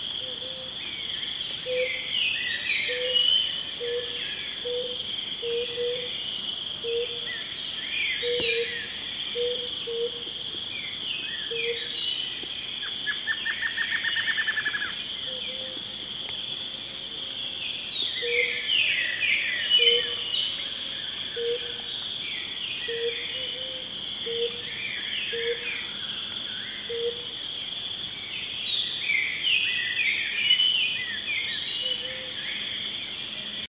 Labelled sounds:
Blue Ground Dove (Claravis pretiosa)
- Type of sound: song